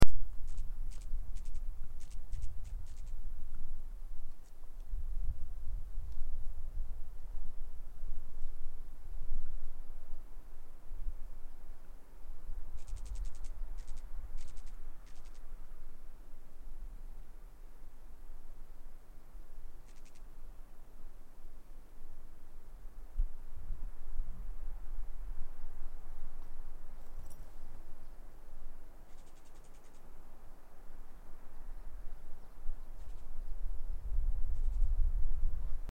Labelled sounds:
Neblina Metaltail (Metallura odomae)
- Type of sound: call
- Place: Lagunillas 35 km W of Zumba, Zamora-Chinchipe, Ecuador
- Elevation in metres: 3400
- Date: 2009-06-24 09:22
- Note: natural vocalization, perched and hover feeding on bromeliad